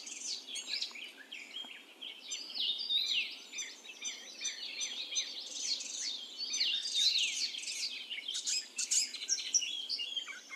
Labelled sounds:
Common Rosefinch (Carpodacus erythrinus)
- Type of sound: song